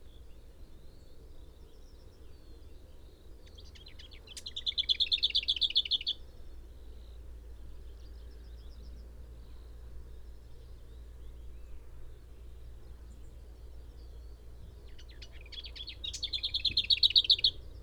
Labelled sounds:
Lesser Whitethroat (Curruca curruca)
- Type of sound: song